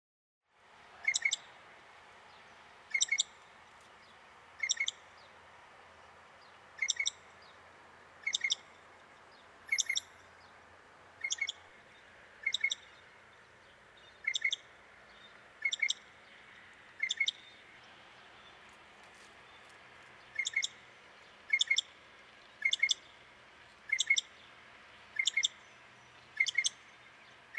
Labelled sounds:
Loggerhead Shrike (Lanius ludovicianus)
- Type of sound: begging call, call
- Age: juvenile
- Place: Merritt Square Mall, Merritt Island, Brevard County, Florida, United States
- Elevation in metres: 0
- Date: 2014-06-18 08:05
- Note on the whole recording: adult calls with full-grown immature bird begging from adult in small tree in mall parking lot